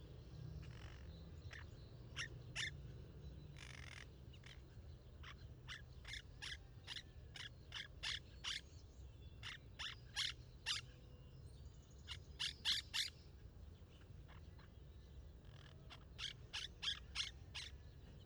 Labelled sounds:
Monk Parakeet (Myiopsitta monachus)
- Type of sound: call